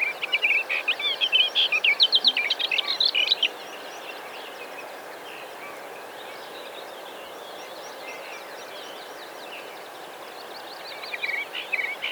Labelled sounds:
Booted Warbler (Iduna caligata)
- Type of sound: song